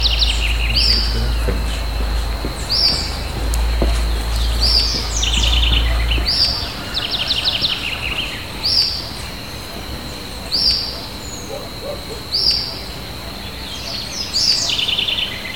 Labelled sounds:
Rough-legged Tyrannulet (Phyllomyias burmeisteri)
- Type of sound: song
- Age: adult
- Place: Alto Paraíso de Goiás, Brazil
- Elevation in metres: 1
- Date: 2022-10-08 06:00